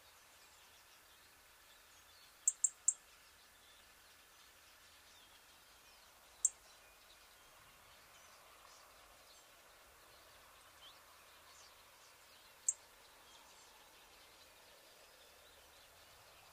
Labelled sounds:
European Robin (Erithacus rubecula)
- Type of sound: call